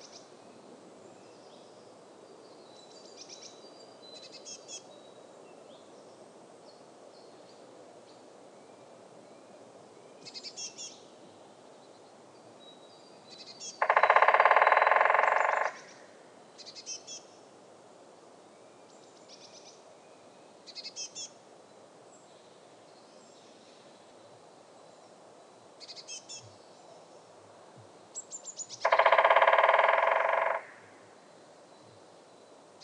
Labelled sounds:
White-backed Woodpecker (Dendrocopos leucotos)
- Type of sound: drumming